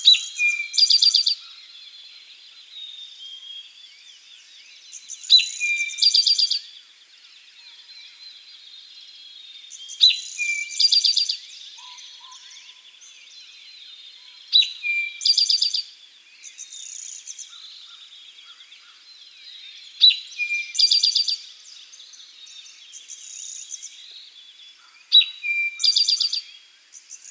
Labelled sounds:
Eastern Towhee (Pipilo erythrophthalmus)
- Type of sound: song